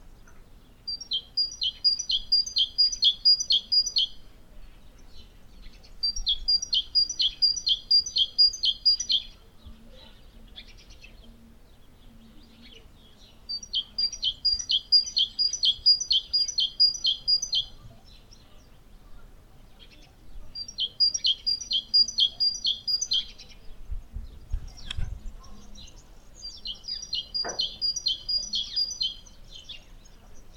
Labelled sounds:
Great Tit (Parus major)
- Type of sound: song
- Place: Sierra Oeste (near Fresnedillas de la Oliva), Madrid, Comunidad de Madrid, Spain
- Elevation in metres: 900
- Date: 2020-04-05 15:00